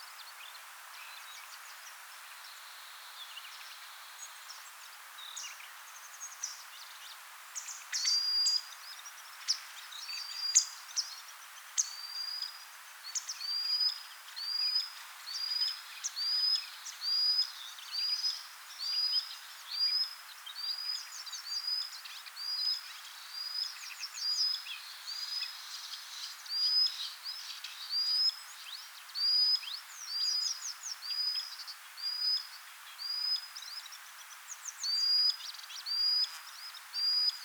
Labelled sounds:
Common Sandpiper (Actitis hypoleucos)
- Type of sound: song